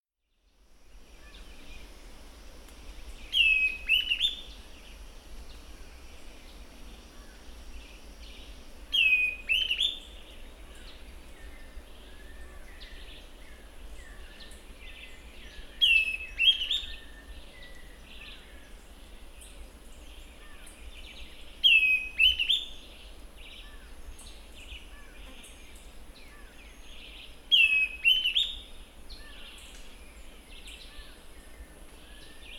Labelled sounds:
Greenish Schiffornis (Schiffornis virescens)
- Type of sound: song
- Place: Parque Natural Augusto Rushi, São José dos Campos, SP, Brazil
- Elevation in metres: 750
- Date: 2011-10-08 07:00